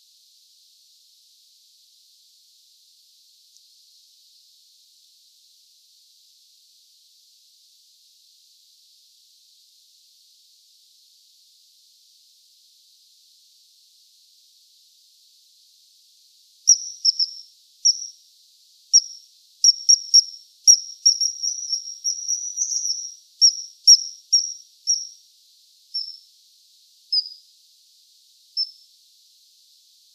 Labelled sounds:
Common Kingfisher (Alcedo atthis)